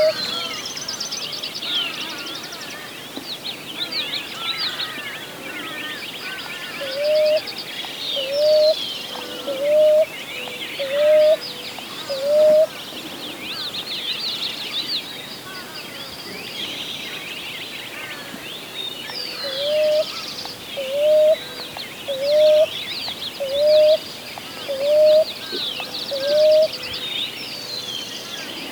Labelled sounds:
Common Ground Dove (Columbina passerina)
- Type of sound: song